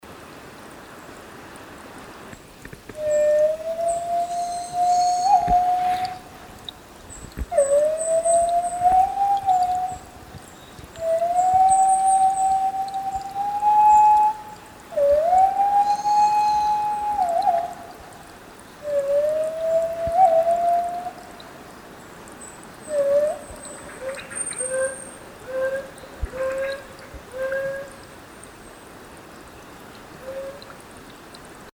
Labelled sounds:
Taiwan Green Pigeon (Treron formosae)
- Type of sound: song
- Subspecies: permagnus
- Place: Kinsakubaru, Amami-Oshima, Kagoshima Prefecture, Japan
- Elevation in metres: 320
- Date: 2017-03-08 06:00